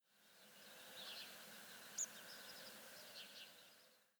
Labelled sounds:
Tree Pipit (Anthus trivialis)
- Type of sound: flight call
- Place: Tychy Hetmańska (near Tychy), Tychy, śląskie, Poland
- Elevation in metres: 260
- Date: 2020-04-13 06:06